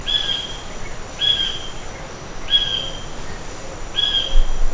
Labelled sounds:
Islet Kingfisher (Todiramphus colonus)
- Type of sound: call
- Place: Butchart Island, Engineer Group, Milne Bay Province, Papua New Guinea
- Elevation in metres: 15
- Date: 2009-10-10 11:00